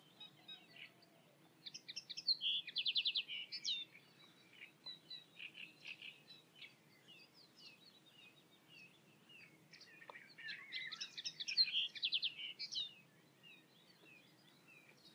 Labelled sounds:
Common Linnet (Linaria cannabina)
- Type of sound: song
- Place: Oder-Spree (near Spreenhagen), Brandenburg, Germany
- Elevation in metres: 40
- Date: 2022-05-15 06:41